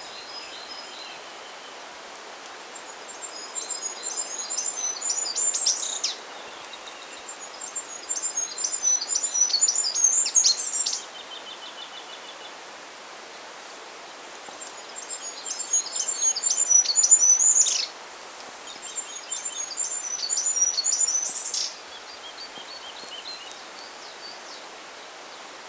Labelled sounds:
Goldcrest (Regulus regulus)
- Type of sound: song